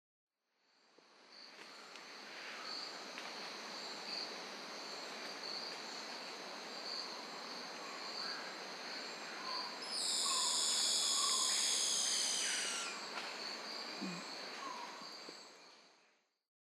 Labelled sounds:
Sharpbill (Oxyruncus cristatus)
- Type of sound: song
- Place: Carajás, Aguas Claras area, Pará, Brazil
- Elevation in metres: 320
- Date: 2015-07-14 12:30